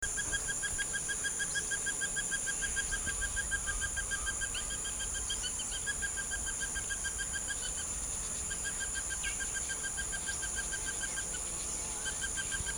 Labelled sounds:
Spot-breasted Woodpecker (Colaptes punctigula)
- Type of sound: song
- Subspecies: guttatus
- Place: Peru Jayave, Madre de Dios, Peru
- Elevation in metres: 300
- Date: 2012-11-18 11:20